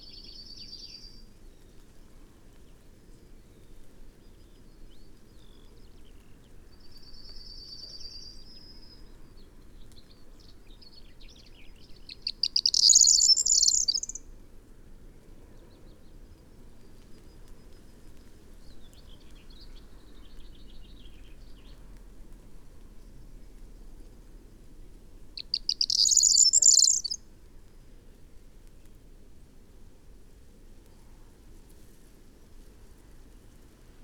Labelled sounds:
Corn Bunting (Emberiza calandra)
- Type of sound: song